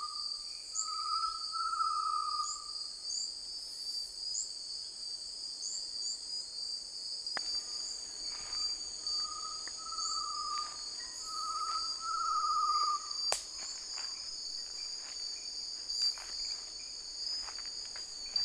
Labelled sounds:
Great Tinamou (Tinamus major)
- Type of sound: call